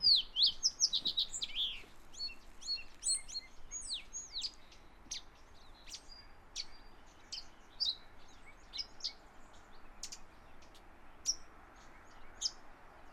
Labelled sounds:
Sooty Fox Sparrow (Passerella unalaschcensis)